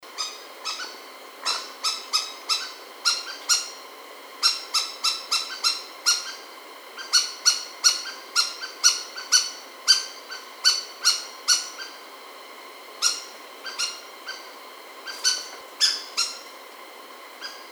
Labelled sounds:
White-eared Myza (Myza sarasinorum)
- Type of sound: call
- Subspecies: chionogenys
- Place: Sulawesi, Lore Lindu, mid levels, Anaso Trail, North Lore, Poso, Indonesia
- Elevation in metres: 2200
- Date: 2014-10-01 11:31
- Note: Probably the same bird as XC203661